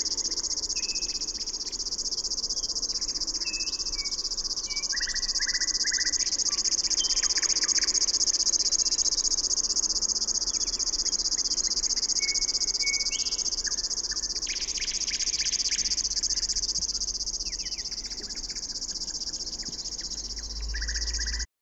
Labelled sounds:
River Warbler (Locustella fluviatilis)
- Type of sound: song